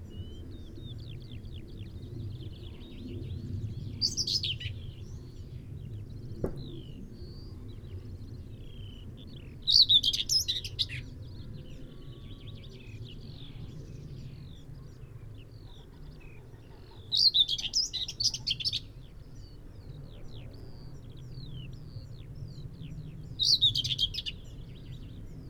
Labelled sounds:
Common Whitethroat (Curruca communis)
- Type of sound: song